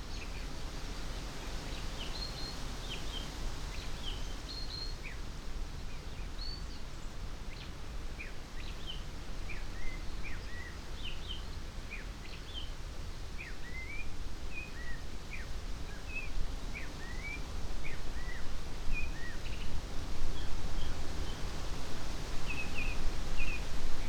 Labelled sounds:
Eurasian Blackcap (Sylvia atricapilla)